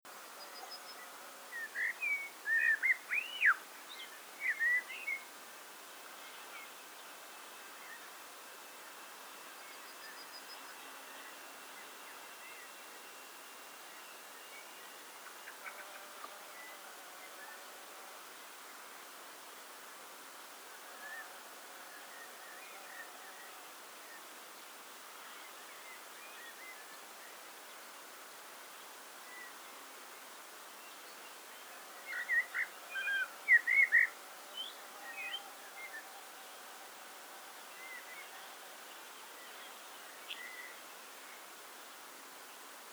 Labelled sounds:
Common Blackbird (Turdus merula)
- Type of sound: song
- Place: Bobingen / Schwettinger -in Bayern, Germany
- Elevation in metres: 516
- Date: 2019-07-06 13:30
- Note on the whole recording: in farmers fields by some single bushes...with a very small reed area -- recorded with a cheep chinese spystick....used normaly for recording no more than 12 hours ... - sound was trapped - ....for 2 1/2 days ....recorder was fastened short above ground infront of the reed place: (( KUSApole-erdbeerfHÜTTschilf-02 )) background noise: farm machines in near fields ATTENTION! > don't use (never!!) here ear- or headspeakers!!!...couse of allways probably possible " HEAVY!!! short LOUD!!!! falling!!-RAINDROPS!! sounds!!!! - & technical-error-sound-signals!!! " ...sorry!!